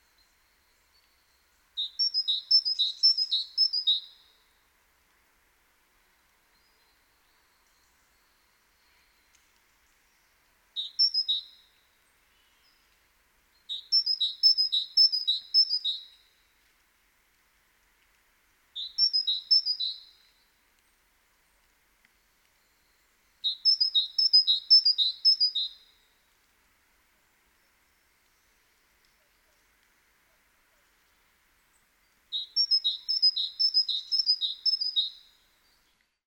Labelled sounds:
Great Tit (Parus major)
- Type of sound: song